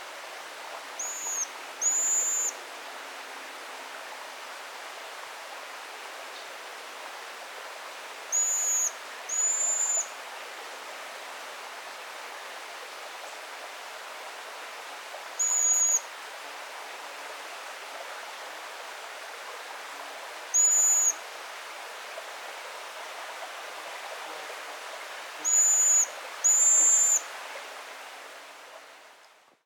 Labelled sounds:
Eurasian Pygmy Owl (Glaucidium passerinum)
- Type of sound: call
- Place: Flühli, Entlebuch, Obwalden, Switzerland
- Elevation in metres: 1400
- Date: 2021-07-22 09:30